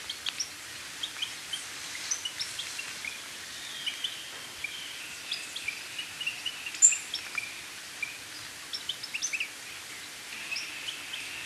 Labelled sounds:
Fire-eyed Diucon (Pyrope pyrope)